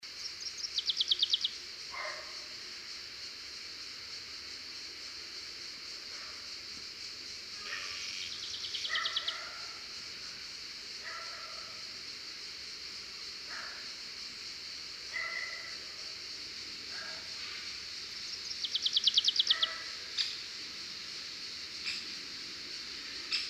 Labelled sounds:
Common Chaffinch (Fringilla coelebs)
- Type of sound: song
- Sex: male
- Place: Torrent del Castell, PN.Montserrat, Spain
- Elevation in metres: 440
- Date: 2017-07-18 11:00
- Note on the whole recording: Unusual song. Simple structure